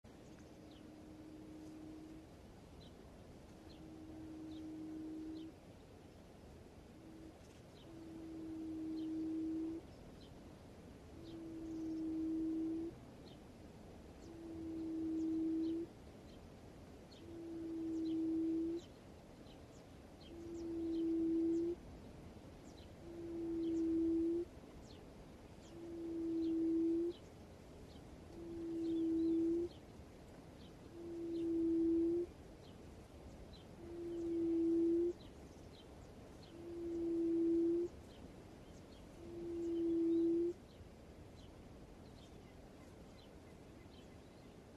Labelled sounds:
Common Buttonquail (Turnix sylvaticus)
- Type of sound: song
- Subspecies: sylvaticus
- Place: sidi moussa-oualidia, el jadida, marruecos, Morocco
- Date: 2017-06-21